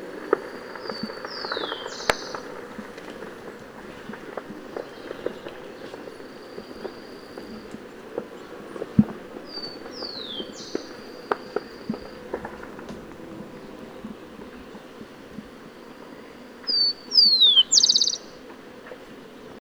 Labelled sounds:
Rufous-collared Sparrow (Zonotrichia capensis)
- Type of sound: song